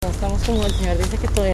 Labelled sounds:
Great Kiskadee (Pitangus sulphuratus)
- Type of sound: call
- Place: PNN Salamanca W, north of road by Ministerio centre, Colombia
- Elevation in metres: 1